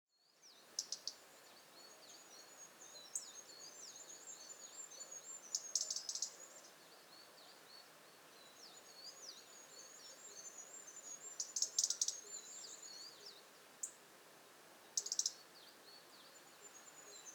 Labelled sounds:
European Robin (Erithacus rubecula)
- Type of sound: call
- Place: Le Bousquet, Aude, Occitanie, France
- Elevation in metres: 1900
- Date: 2022-07-16 05:50